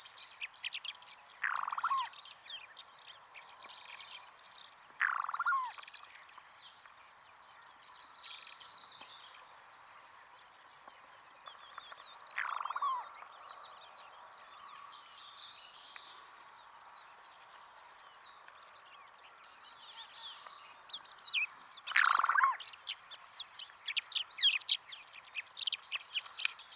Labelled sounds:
Black-bellied Sandgrouse (Pterocles orientalis)
- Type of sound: call, flight call, rolled call
- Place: Campo de Belchite (near Codo), Zaragoza, Aragon, Spain
- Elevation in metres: 260
- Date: 2022-05-18 06:00